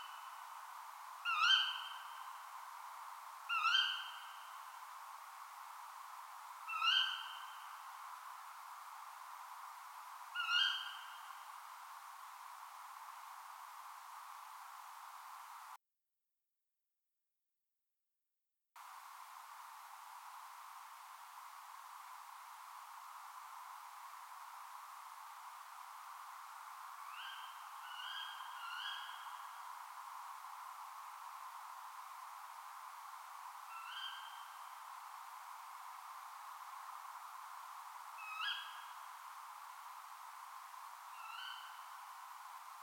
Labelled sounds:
Tawny Owl (Strix aluco)
- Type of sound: call